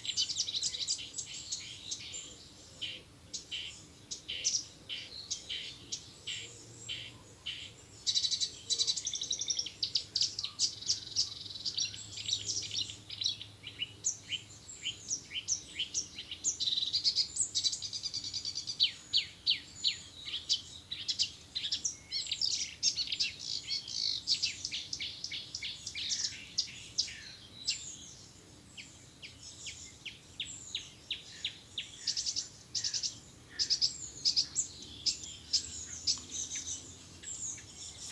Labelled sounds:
Marsh Warbler (Acrocephalus palustris)
- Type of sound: dawn song